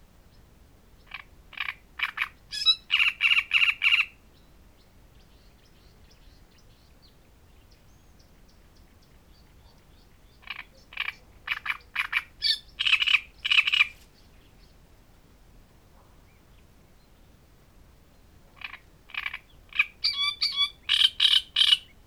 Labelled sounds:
Great Reed Warbler (Acrocephalus arundinaceus)
- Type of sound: song